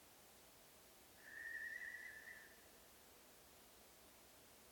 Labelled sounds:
Western Barn Owl (Tyto alba)
- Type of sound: call
- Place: Arrondissement Kortrijk (near Zwevegem), West-Vlaanderen, Vlaams Gewest, Belgium
- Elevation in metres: 30
- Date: 2023-01-23 02:50
- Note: Screech